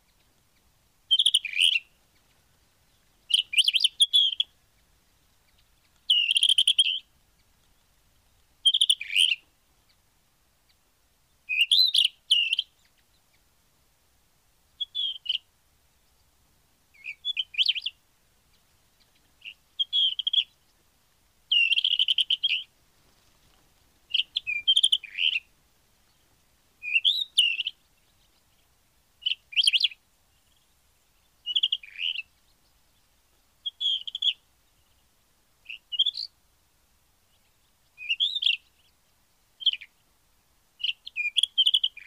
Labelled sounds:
Rufous-tailed Scrub Robin (Cercotrichas galactotes)
- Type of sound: song